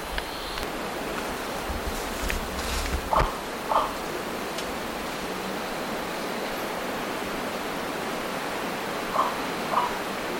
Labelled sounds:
Cinnabar Boobook (Ninox ios)
- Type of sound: song